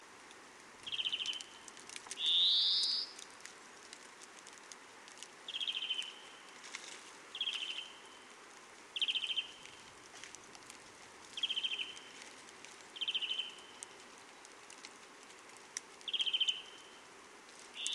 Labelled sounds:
European Greenfinch (Chloris chloris)
- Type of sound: call
- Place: Straumsbukta SNI, Norway
- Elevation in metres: 25
- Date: 2012-03-12 06:00